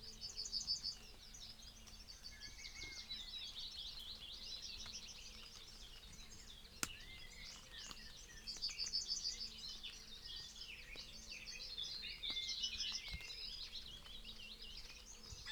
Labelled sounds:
Eurasian Blackcap (Sylvia atricapilla)